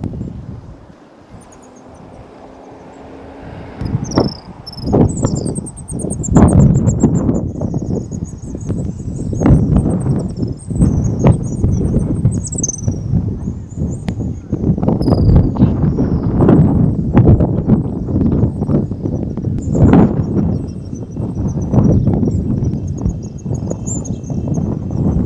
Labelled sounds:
Little Swift (Apus affinis)
- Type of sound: masl approx uncertain